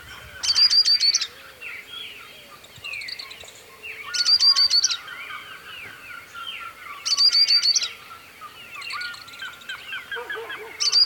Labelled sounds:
Southern Beardless Tyrannulet (Camptostoma obsoletum)
- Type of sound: song
- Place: Blumental, Teniente Primero Manuel Irala Fernández, Presidente Hayes, Paraguay
- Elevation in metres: 110
- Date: 2014-09-17 06:00